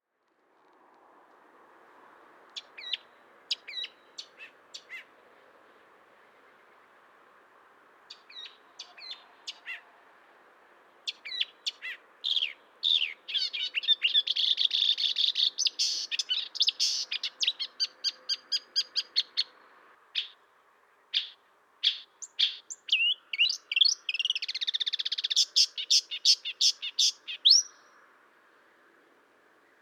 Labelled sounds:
Marsh Warbler (Acrocephalus palustris)
- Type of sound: song
- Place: Bodegraven, Bodegraven-Reeuwijk, Zuid-Holland, Netherlands
- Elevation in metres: 0
- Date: 2021-05-19 00:55